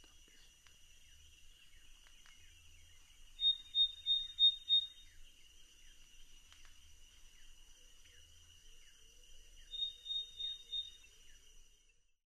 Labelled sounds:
Red-cheeked Wattle-eye (Platysteira blissetti)